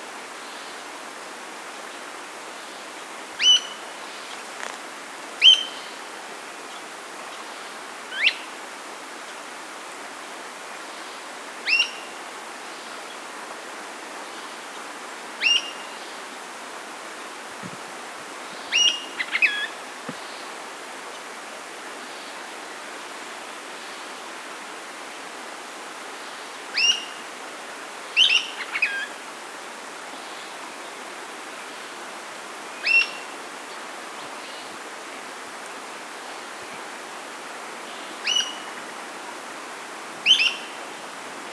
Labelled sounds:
Nutting's Flycatcher (Myiarchus nuttingi)
- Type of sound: call